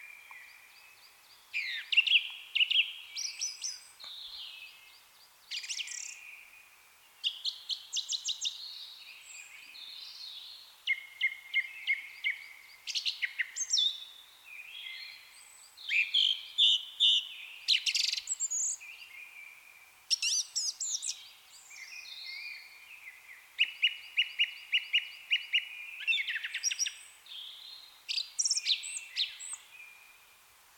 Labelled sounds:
Song Thrush (Turdus philomelos)
- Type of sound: song